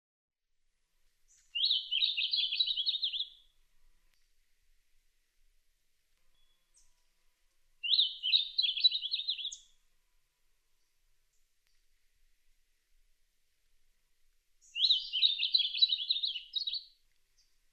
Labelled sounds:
Blue Bunting (Cyanocompsa parellina)
- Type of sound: song
- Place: PN Yaxhá, Petén, Guatemala
- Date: 2024-02-20 08:00